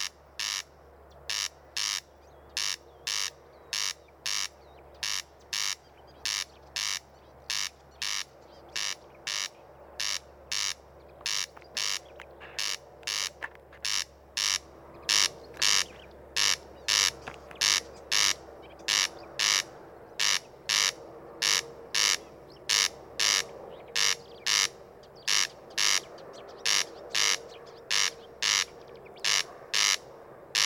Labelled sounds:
Corn Crake (Crex crex)
- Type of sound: call